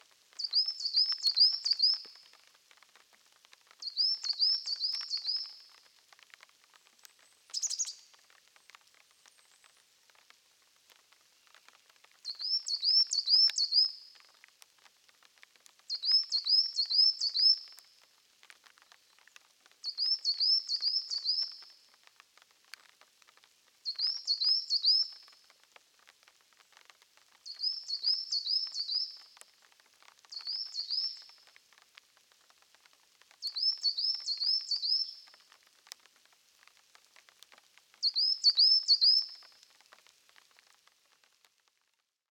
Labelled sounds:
Coal Tit (Periparus ater)
- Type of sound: song
- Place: Gmina Susiec (near Oseredek), Tomaszów Lubelski County, Lublin Voivodeship, Poland
- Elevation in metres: 240
- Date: 2023-04-09 12:00